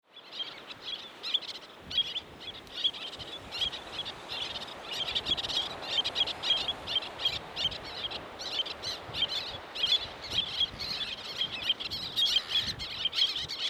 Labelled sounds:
Little Tern (Sternula albifrons)
- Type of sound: call
- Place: Kurnell, New South Wales, Australia
- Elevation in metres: 0
- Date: 2015-12-01 14:30
- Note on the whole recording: Courting birds. Birds calling in flight, carrying fish for potential mates. Ocean sounds in background